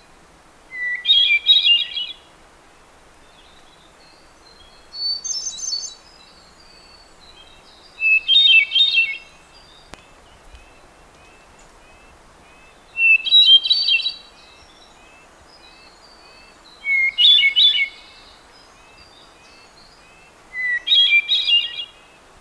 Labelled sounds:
Hermit Thrush (Catharus guttatus)
- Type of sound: song